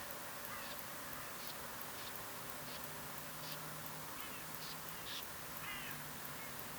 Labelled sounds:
Common Snipe (Gallinago gallinago)
- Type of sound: flight call, nocturnal flight call
- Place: Gif-sur-Yvette, Essonne, Île-de-France, France
- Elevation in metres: 60
- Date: 2020-11-29 17:30